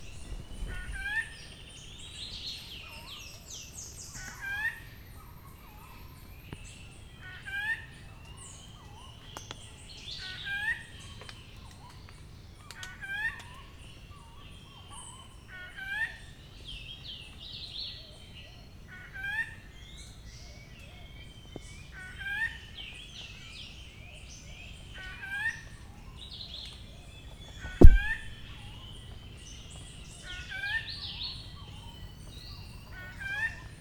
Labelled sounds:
Ruddy Foliage-gleaner (Clibanornis rubiginosus)
- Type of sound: song
- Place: CICRA, PE, Peru
- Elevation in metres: 350
- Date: 2007-09-25 06:00
- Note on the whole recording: Habitat: Terra firme. Perch height: 1m. Distance to observer: 6m. Id-ed by: Sight. Sex of main vocalizer: M?. Number vocalizing: 1